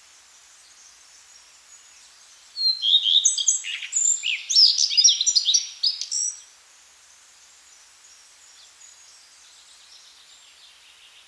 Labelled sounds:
Common Redstart (Phoenicurus phoenicurus)
- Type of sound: song